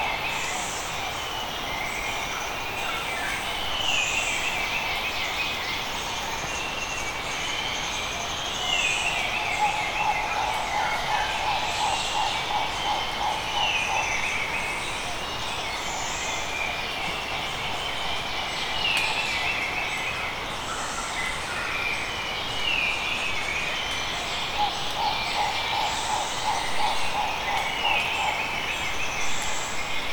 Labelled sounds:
Livingstone's Turaco (Tauraco livingstonii)
- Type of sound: song